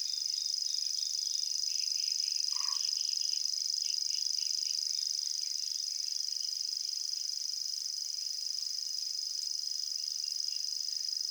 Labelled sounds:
Common Grasshopper Warbler (Locustella naevia)
- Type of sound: song